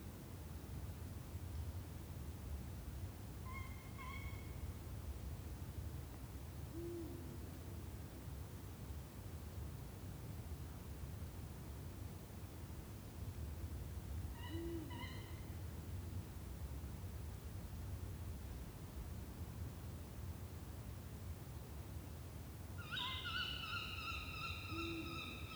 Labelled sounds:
Tawny Owl (Strix aluco)
- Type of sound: alarm call